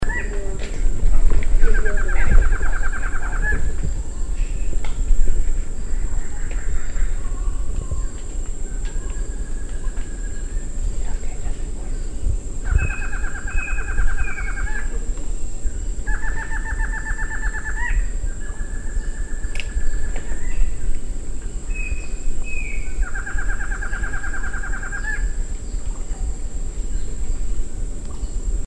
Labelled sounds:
Black-crowned Antshrike (Thamnophilus atrinucha)
- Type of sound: song
- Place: Bahía Solano, Choco, Colombia
- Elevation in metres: 20
- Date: 2012-11-22 08:30